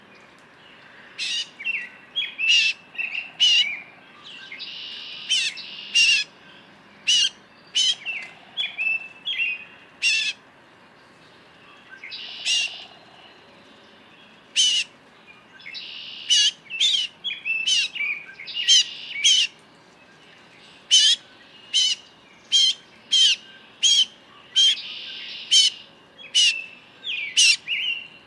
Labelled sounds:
Grey Catbird (Dumetella carolinensis)
- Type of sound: call, song
- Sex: male
- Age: adult
- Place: Mine Falls, Nashua, Hillsborough County, New Hampshire, United States
- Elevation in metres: 50
- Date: 2021-05-02 06:00